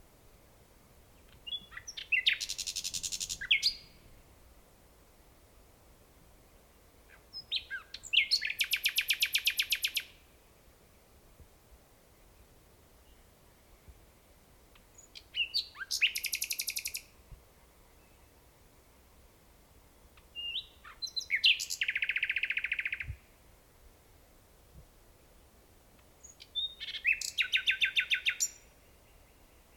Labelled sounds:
Common Nightingale (Luscinia megarhynchos)
- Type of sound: song